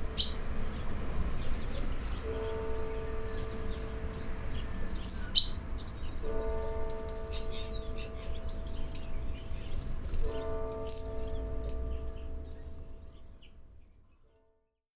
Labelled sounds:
Dunnock (Prunella modularis)
- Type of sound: call